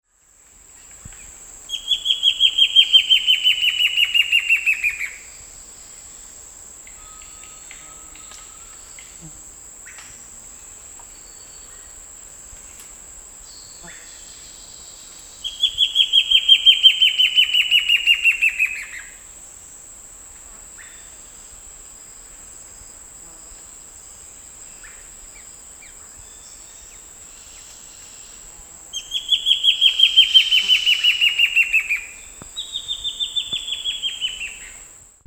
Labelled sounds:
Ash-breasted Antbird (Myrmoborus lugubris)
- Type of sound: song
- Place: Islandia, across Amazon River from Otorongo Lodge, Loreto, Peru
- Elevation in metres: 85
- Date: 2011-08-07 10:08
- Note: Mostly male, female after third bout from male